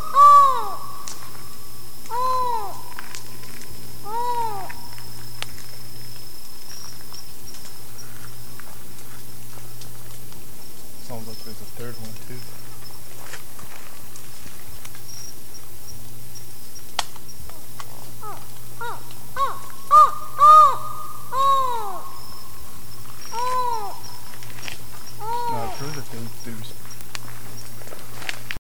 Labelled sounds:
Collared Forest Falcon (Micrastur semitorquatus)
- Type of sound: song